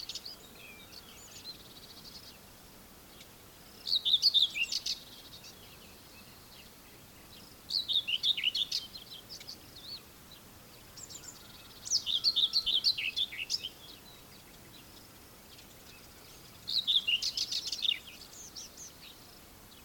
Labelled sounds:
Common Whitethroat (Curruca communis)
- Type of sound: song